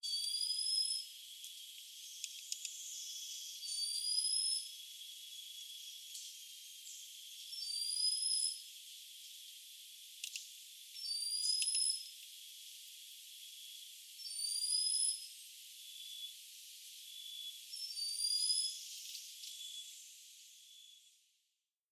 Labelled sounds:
Black-streaked Puffbird (Malacoptila fulvogularis)
- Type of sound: song
- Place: Copalinga Lodge (Zamora - Zamora Chinchipe), Ecuador
- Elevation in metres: 950
- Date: 2014-12-29 10:30